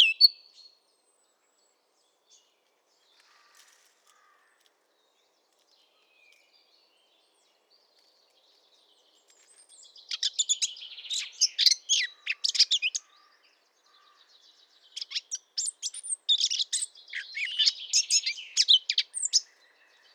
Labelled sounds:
Eurasian Blackcap (Sylvia atricapilla)